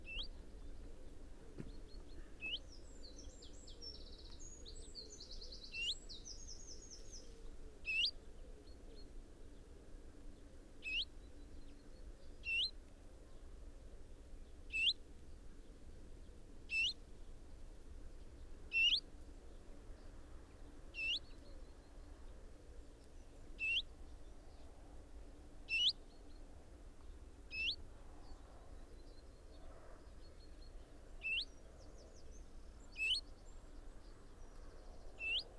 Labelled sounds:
Willow Warbler (Phylloscopus trochilus)
- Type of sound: call
- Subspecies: trochilus
- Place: Ryedale District, (near Helperthorpe), North Yorkshire, England, United Kingdom
- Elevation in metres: 80
- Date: 2020-07-29 05:55